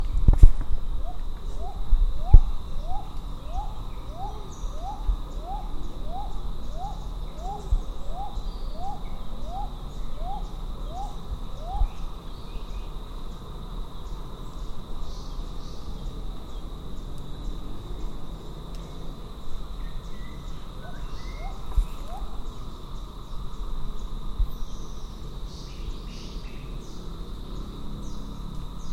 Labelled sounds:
Little Cuckoo-Dove (Macropygia ruficeps)
- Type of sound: song
- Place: Bedugul, Bali, Indonesia
- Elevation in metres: 1100
- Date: 2014-08-08 15:04